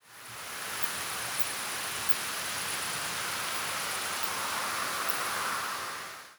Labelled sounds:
Common Pipistrelle (Pipistrellus pipistrellus)
- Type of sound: song
- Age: adult
- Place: Hochdorf / Enz, Baden-Württemberg, Germany
- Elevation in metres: 360
- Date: 2023-08-02 23:22
- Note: Pipistrellus sp identified by Ulf Elman. It should be P. pipistrellus, as it is the only P. sp that occurs in my area. Volume +20 dB, HPF 3000 Hz 6 dB